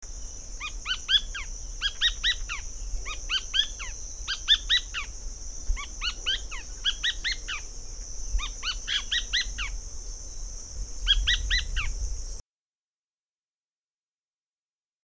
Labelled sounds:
Rufous-breasted Spinetail (Synallaxis erythrothorax)
- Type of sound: song
- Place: Minatitlan, refineria de SAnta Alejandrina, Veracruz, Mexico
- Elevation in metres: 10
- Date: 2009-06-19
- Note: probably three birds fighting together